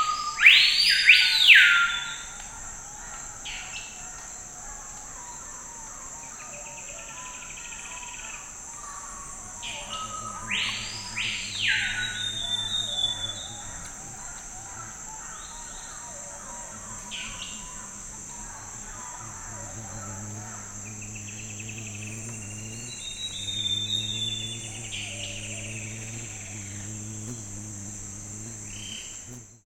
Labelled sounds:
Screaming Piha (Lipaugus vociferans)
- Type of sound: song